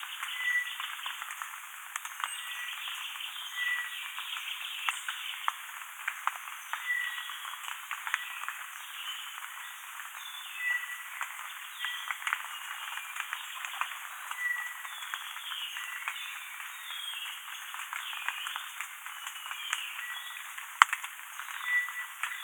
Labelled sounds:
Dark Batis (Batis crypta)
- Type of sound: call
- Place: Dibililo camp, Mafwemiro forest, Mpwapwa, Dodoma Region, Tanzania
- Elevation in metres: 1972
- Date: 2019-06-03 06:49